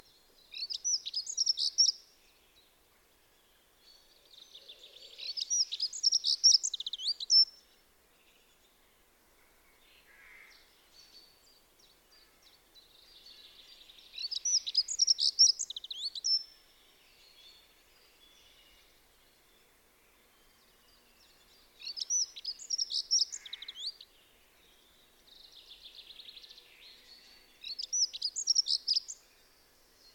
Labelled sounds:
Dunnock (Prunella modularis)
- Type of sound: song
- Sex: male
- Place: Bernissart, Hainaut, Wallonie, Belgium
- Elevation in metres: 20
- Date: 2021-04-20 11:30
- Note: Mixpre3 + Telinga Pro 5